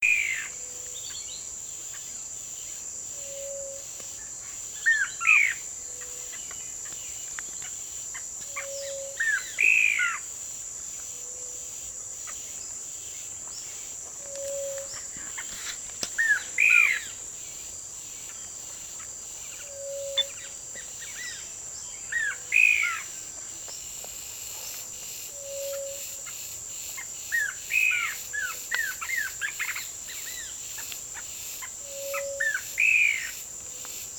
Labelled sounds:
Blackish Antbird (Cercomacroides nigrescens)
- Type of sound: song
- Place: Vereda La Palestina, Villa Garzón, Putumayo, Colombia
- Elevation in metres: 340
- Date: 2017-11-13 07:30
- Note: Macho y Hembra forrajeando